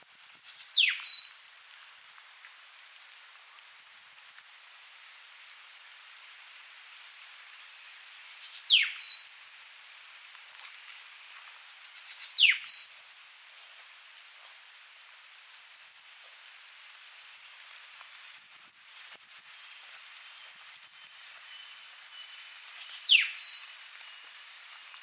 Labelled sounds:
White-bellied Thicket Fantail (Rhipidura leucothorax)
- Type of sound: song